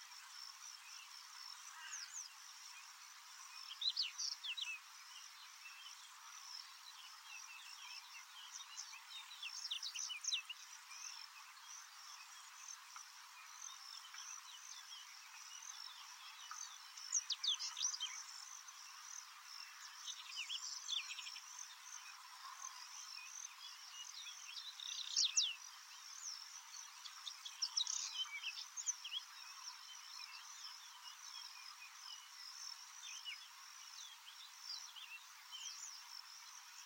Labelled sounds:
Whinchat (Saxicola rubetra)
- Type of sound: song